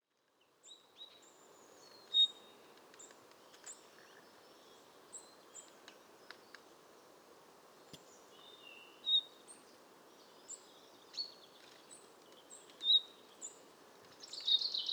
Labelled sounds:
Common Chaffinch (Fringilla coelebs)
- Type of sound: song
- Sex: male
- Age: adult
- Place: Valle del Liebana, Spain
- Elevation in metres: 800
- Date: 2024-03-12 10:30
- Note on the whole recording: Chaffinch singing perched on an oak branch. Habitat: mountain, oak forest